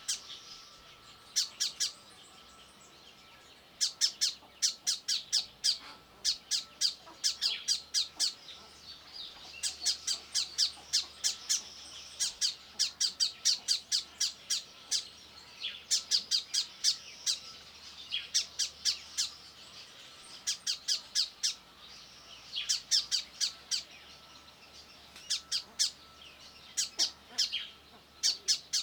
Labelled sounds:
Beautiful Sunbird (Cinnyris pulchellus)
- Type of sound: song